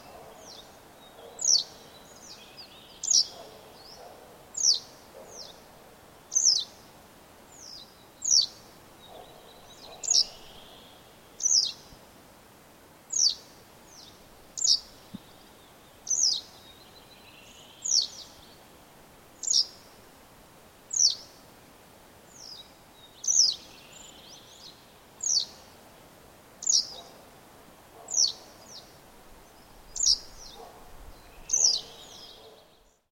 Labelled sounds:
Western Yellow Wagtail (Motacilla flava)